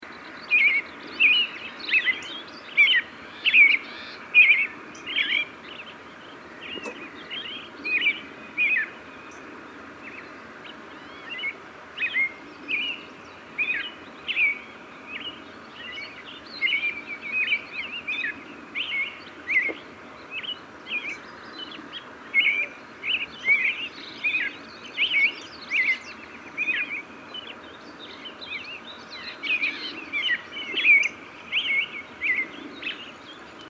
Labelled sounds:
American Robin (Turdus migratorius)
- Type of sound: song
- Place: Kingston Canyon, Lander County, Nevada, United States
- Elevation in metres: 2200
- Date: 2022-06-22 07:25